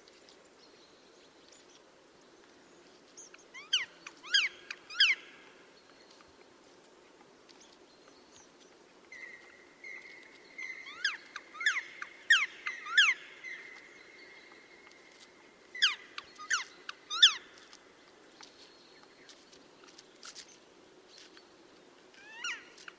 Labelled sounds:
Black Woodpecker (Dryocopus martius)
- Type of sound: call